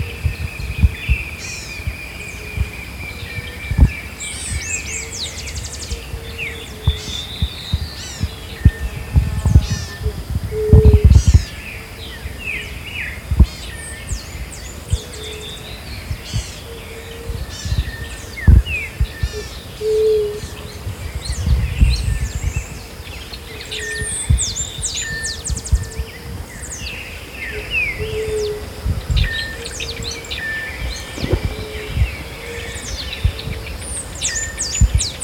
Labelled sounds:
Black-capped Sparrow (Arremon abeillei)
- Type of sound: song